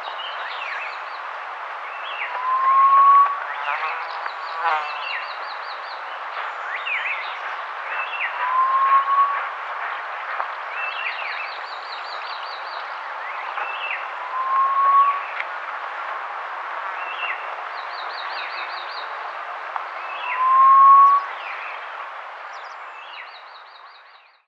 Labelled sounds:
Hill Partridge (Arborophila torqueola)
- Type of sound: song